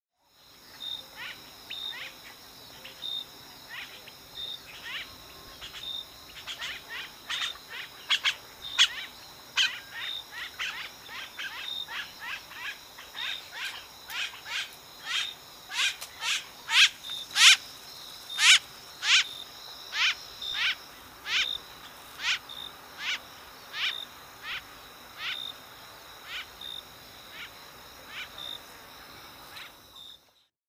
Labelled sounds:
Great-tailed Grackle (Quiscalus mexicanus)
- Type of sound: flight call
- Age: adult, juvenile
- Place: Otay Lakes, San Diego Co., California, United States
- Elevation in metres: 140
- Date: 2020-07-12 07:09
- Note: a juvenile following an adult